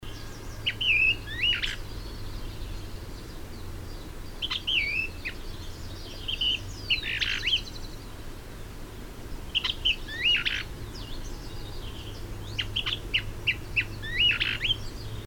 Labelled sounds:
Highland Elaenia (Elaenia obscura)
- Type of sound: song
- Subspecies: obscura
- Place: Acobamba 11°46'S - 74°47'W, Huancayo, Peru
- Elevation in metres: 2318
- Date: 2007-05-25